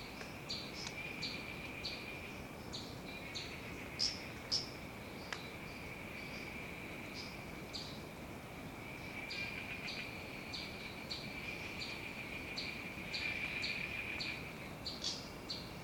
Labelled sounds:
Common Bush Tanager (Chlorospingus flavopectus)